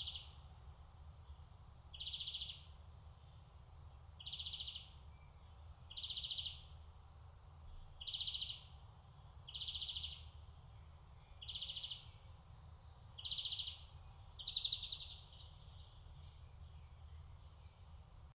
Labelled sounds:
European Greenfinch (Chloris chloris)
- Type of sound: song